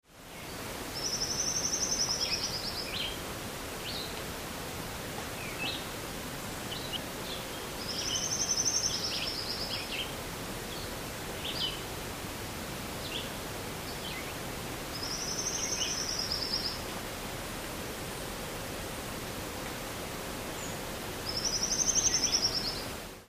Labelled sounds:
White-browed Gnatcatcher (Polioptila bilineata)
- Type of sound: song
- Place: Lamanai Outpost Lodge, Belize
- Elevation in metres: 20
- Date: 2011-04-02